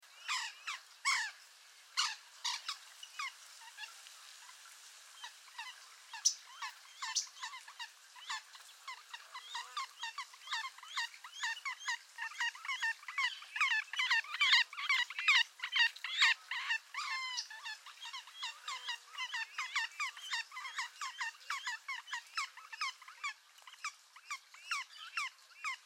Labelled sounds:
Red-naped Sapsucker (Sphyrapicus nuchalis)
- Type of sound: call
- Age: adult
- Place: Portal, Arizona, United States
- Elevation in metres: 1400
- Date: 2020-10-15 07:46
- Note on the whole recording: two birds competing for access to Chinese Elm limbs and hence sap wells that have been drilled by these or others; drilling by the sapsuckers